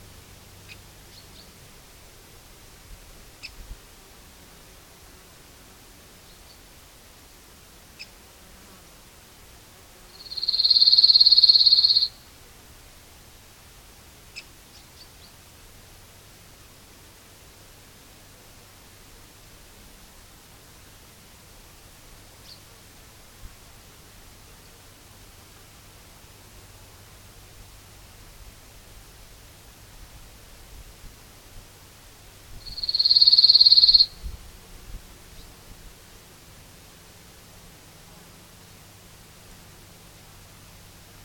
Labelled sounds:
Cirl Bunting (Emberiza cirlus)
- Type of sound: song